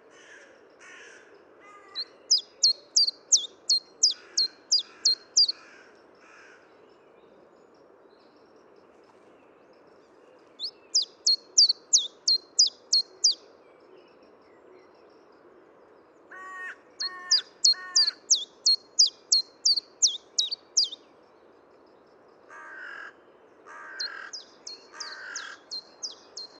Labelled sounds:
Common Chiffchaff (Phylloscopus collybita)
- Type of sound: song